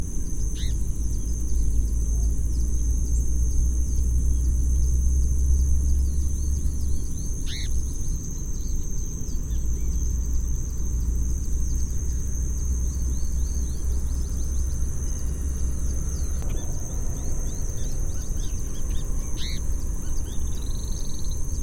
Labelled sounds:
White-throated Flycatcher (Empidonax albigularis)
- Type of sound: call
- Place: Minatitlan, refineria de SAnta Alejandrina, Veracruz, Mexico
- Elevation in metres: 40
- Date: 2013-09-16 10:00